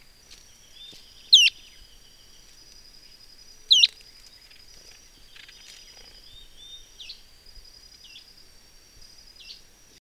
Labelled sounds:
Sooty-fronted Spinetail (Synallaxis frontalis)